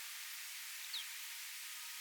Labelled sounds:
Eurasian Skylark (Alauda arvensis)
- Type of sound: nocturnal flight call
- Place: Bremerhaven, Bremen, Germany
- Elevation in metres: 10
- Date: 2020-09-21 03:00